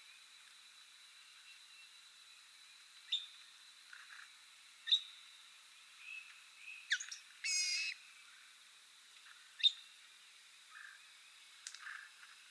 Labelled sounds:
Blue-grey Gnatcatcher (Polioptila caerulea)